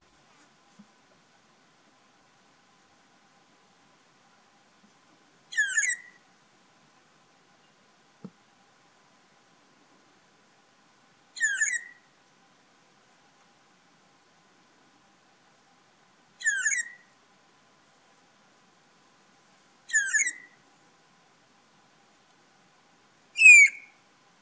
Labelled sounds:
Magpie Shrike (Urolestes melanoleucus)
- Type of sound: call
- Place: Dom loop rd, Hwange, Zimbabwe
- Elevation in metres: 1100
- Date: 2020-09-28 17:00
- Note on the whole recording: More audio and video from this bird are available